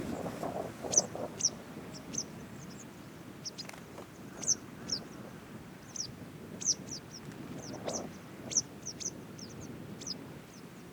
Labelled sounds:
Eastern Yellow Wagtail (Motacilla tschutschensis)
- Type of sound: call
- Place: Taung Tha Man Lake, Mandalay, Myanmar
- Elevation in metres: 70
- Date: 2019-10-28 12:07